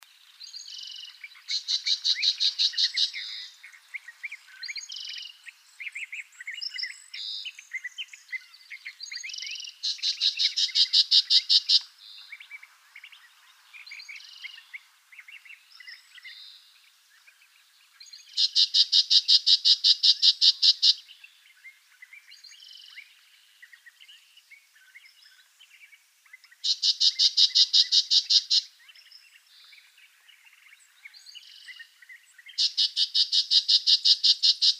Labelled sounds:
Black-tailed Gnatcatcher (Polioptila melanura)
- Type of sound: song
- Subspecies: lucida
- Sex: male
- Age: adult
- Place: Twin Peaks Campground, Organ Pipe Cactus N.M., Pima County, Arizona, United States
- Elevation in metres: 500
- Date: 2019-02-27 06:47